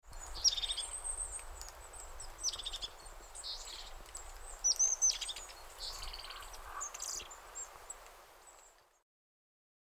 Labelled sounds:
European Crested Tit (Lophophanes cristatus)
- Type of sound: call
- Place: Gmina Lipowiec Kościelny (near Mława), mławski, mazowieckie, Poland
- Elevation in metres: 170
- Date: 2017-01-30 13:00